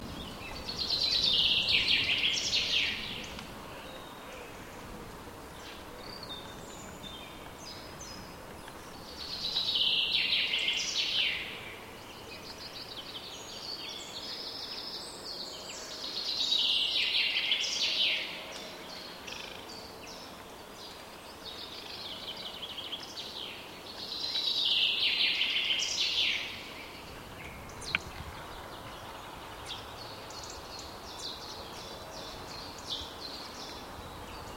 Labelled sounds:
Common Chaffinch (Fringilla coelebs)
- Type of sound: song
- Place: Kotten, Winterswijk, Gelderland, Netherlands
- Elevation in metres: 40
- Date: 2017-03-26 08:00